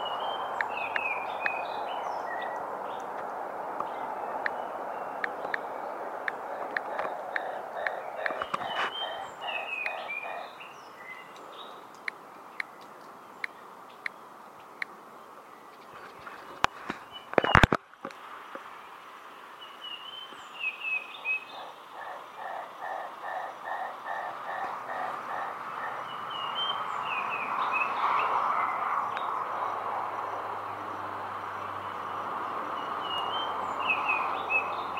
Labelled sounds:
Brown Scrub Robin (Cercotrichas signata)
- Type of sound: song